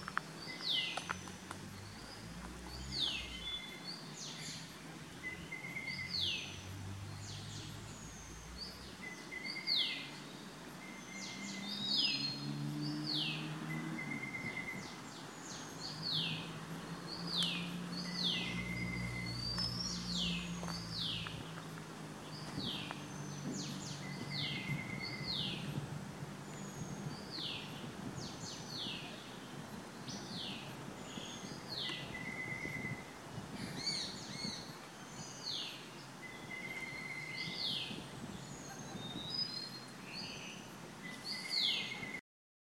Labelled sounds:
Buff-breasted Babbler (Pellorneum tickelli)
- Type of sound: song